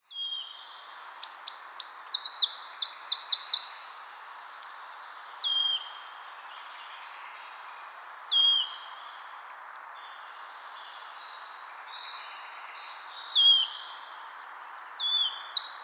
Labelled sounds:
Greenish Warbler (Phylloscopus trochiloides)
- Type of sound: song
- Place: Antskog, Raasepori, Finland
- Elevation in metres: 50
- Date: 2014-06-27 06:40
- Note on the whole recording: Lush valley with the rapid in the bottom, causing some background noise and echo